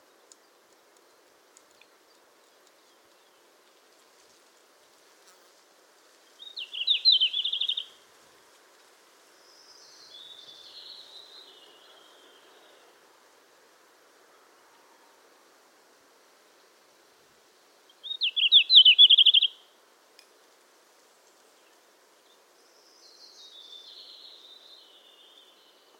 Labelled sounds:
Red-flanked Bluetail (Tarsiger cyanurus)
- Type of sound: song